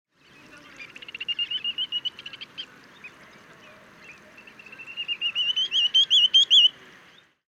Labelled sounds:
Grey-tailed Tattler (Tringa brevipes)
- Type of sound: call
- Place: Omaha beach, Ishigaki-jima, Japan
- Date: 2015-05-25 14:30